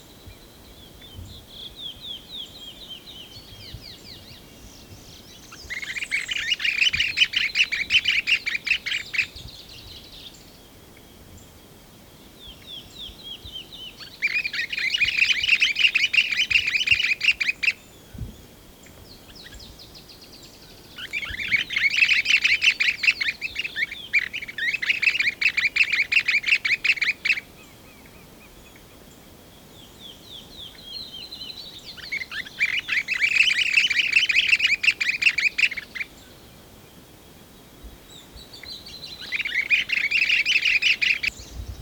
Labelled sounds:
Yellow Tyrannulet (Capsiempis flaveola)
- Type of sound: song
- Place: Salesópolis, São Paulo, Brazil
- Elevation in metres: 800
- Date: 2017-08-26 09:00